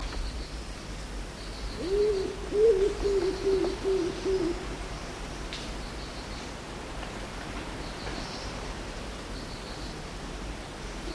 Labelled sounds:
Pink-headed Imperial Pigeon (Ducula rosacea)
- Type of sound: song
- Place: about 5-6 km from the Indonesian border, East Timor
- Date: 2005-05-04
- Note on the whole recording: Previously published on AVoCet as AV4304. Certainty: less than 100%. ID determined by: not specifically indicated; requires confirmation. GPS: Google Earth. Habitat: on the S coast in dry semievergreen forest on karst